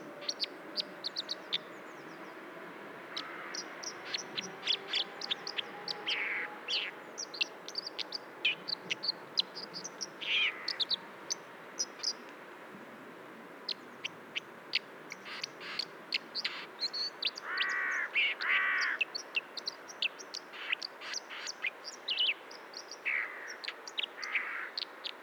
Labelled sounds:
White-throated Dipper (Cinclus cinclus)
- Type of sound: song